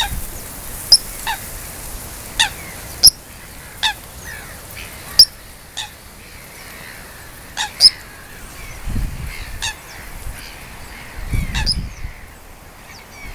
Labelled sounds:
Eurasian Coot (Fulica atra)